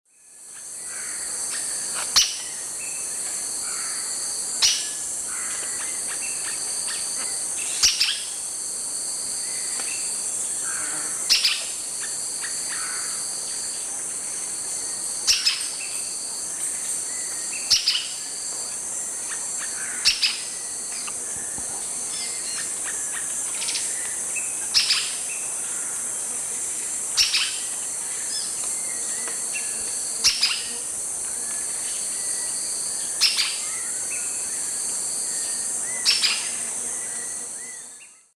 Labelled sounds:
Olive-backed Foliage-gleaner (Automolus infuscatus)
- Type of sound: call
- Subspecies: infuscatus
- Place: Pastaza: Kapawi area, left bank Río Pastaza, Ecuador
- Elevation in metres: 250